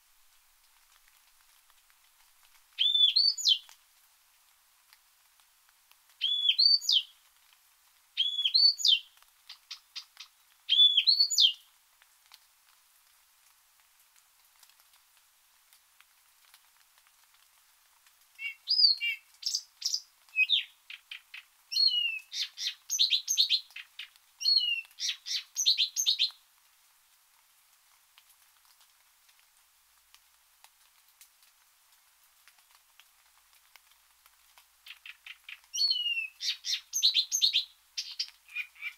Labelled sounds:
Blyth's Reed Warbler (Acrocephalus dumetorum)